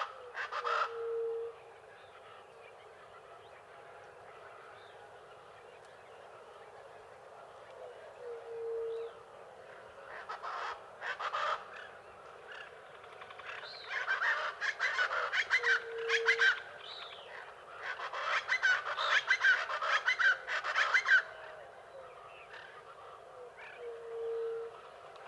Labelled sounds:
Plain Chachalaca (Ortalis vetula)